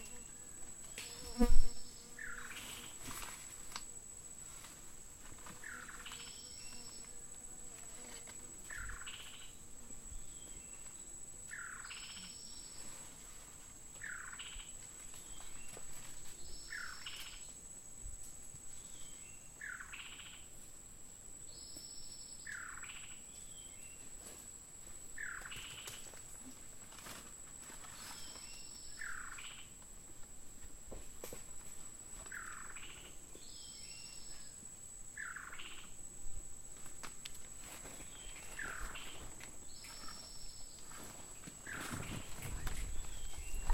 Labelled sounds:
Black-throated Trogon (Trogon rufus)